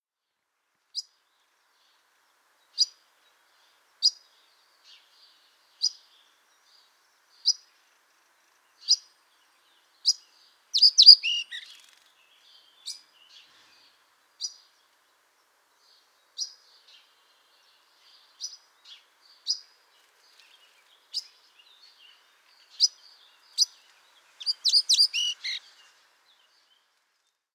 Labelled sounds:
European Pied Flycatcher (Ficedula hypoleuca)
- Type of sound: call, song
- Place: Staupshaugen, Levanger, Nord-Trøndelag, Norway
- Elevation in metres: 20
- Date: 2015-05-26 06:00